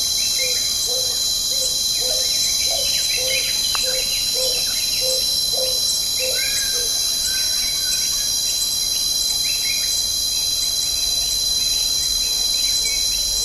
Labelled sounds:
Narina Trogon (Apaloderma narina)
- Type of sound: song